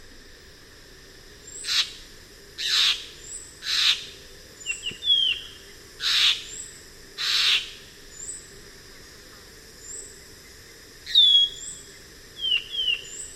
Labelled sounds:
Hair-crested Drongo (Dicrurus hottentottus)
- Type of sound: call
- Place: Tamako, Kabupaten Kepulauan Sangihe, Sulawesi Utara, Indonesia
- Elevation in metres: 550
- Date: 2017-07-25 09:30